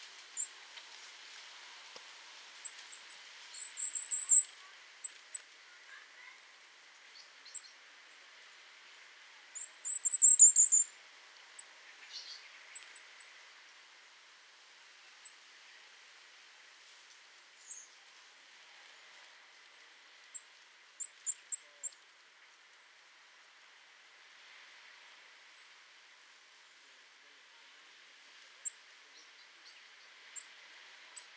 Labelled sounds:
Goldcrest (Regulus regulus)